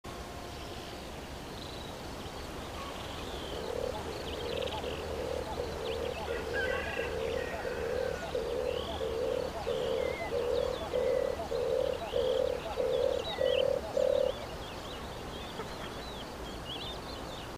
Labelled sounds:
European Turtle Dove (Streptopelia turtur)
- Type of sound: call
- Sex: male
- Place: la lantejuela, sevilla, andalucía, Spain
- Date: 2016-05-20
- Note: Grabación realizada al pie de un árbol rodeado de un mosaico de olivares, campos de cereal y tierras valdías con un cortijo avandonado cerca